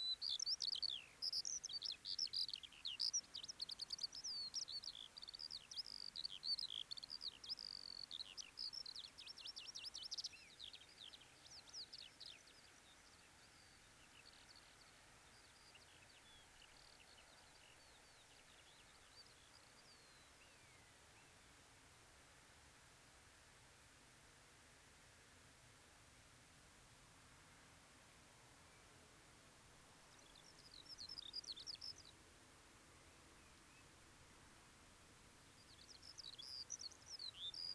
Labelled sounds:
Eurasian Skylark (Alauda arvensis)